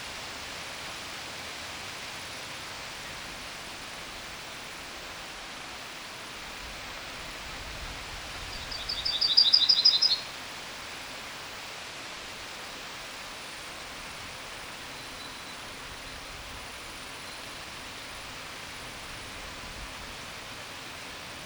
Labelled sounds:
Yellowhammer (Emberiza citrinella)
- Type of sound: song